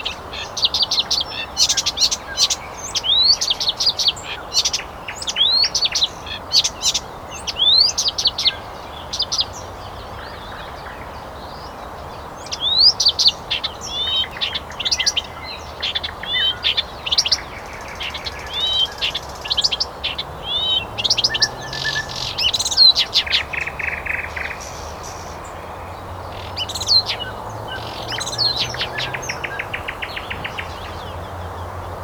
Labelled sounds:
Blyth's Reed Warbler (Acrocephalus dumetorum)
- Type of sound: song